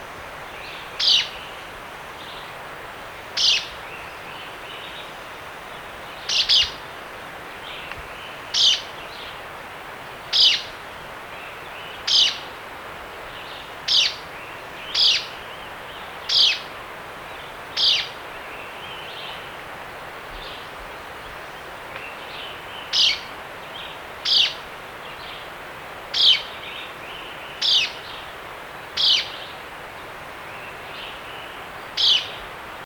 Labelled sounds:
Black-capped Foliage-gleaner (Philydor atricapillus)
- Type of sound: call